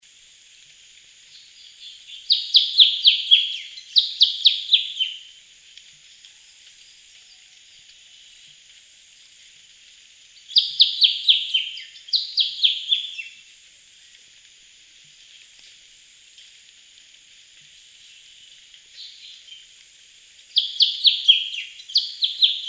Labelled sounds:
Obscure Honeyeater (Caligavis obscura)
- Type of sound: call
- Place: Km14 Boystown Road, Kiunga, Western Province, Papua New Guinea
- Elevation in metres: 30
- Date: 2007-06-29 09:20
- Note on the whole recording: Same individual as XC408782